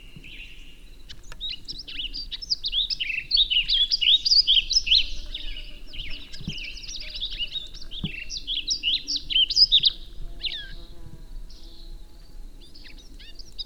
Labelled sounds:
Warbling Vireo (Vireo gilvus)
- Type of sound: song